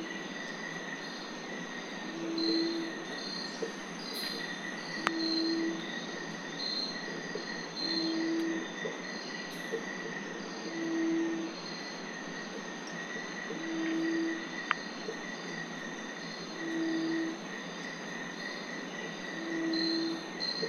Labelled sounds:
Ruddy Quail-Dove (Geotrygon montana)
- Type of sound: song